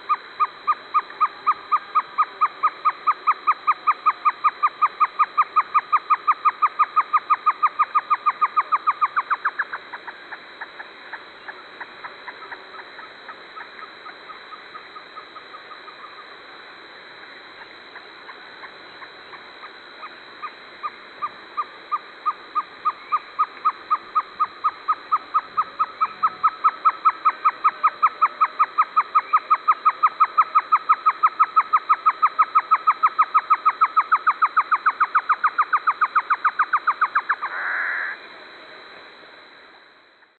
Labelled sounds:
Great Antshrike (Taraba major)
- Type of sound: song